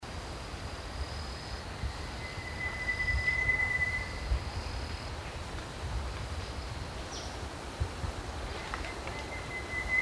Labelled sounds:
Black Pitohui (Melanorectes nigrescens)
- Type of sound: song
- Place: below 'Warili Lodge', Southern Highlands, Papua New Guinea
- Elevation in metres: 1900
- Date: 2006-12-26 08:45
- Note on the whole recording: First 15 s natural, rest after pb. Seen well. Tape ref. A 27, 47-54, 70-86